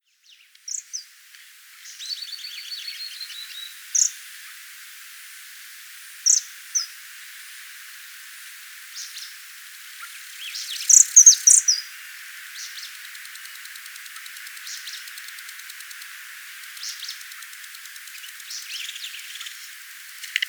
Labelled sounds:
Saffron Finch (Sicalis flaveola)
- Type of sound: song
- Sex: female
- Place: Pocho, Córdoba, Argentina
- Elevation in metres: 360
- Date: 2018-11-03 06:30